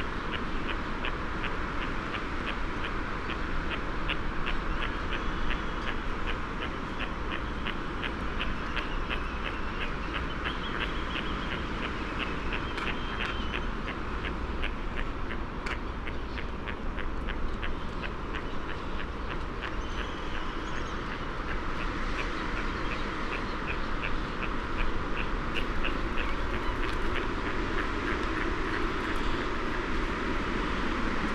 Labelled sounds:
White Tern (Gygis alba)
- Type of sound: call